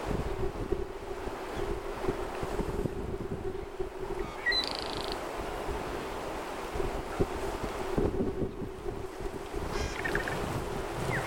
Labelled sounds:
Mosque Swallow (Cecropis senegalensis)
- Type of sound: song